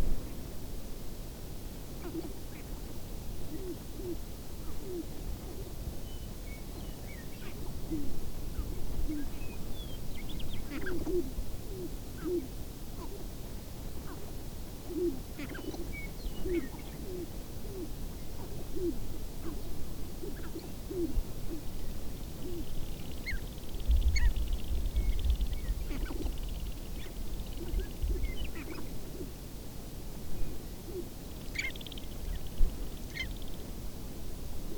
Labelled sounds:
Sharp-tailed Grouse (Tympanuchus phasianellus)